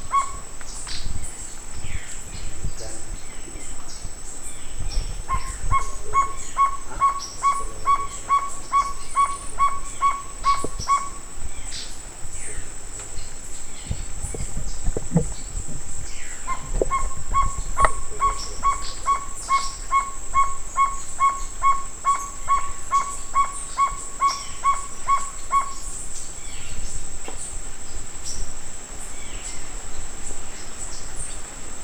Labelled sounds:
Ferruginous Pygmy Owl (Glaucidium brasilianum)
- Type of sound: song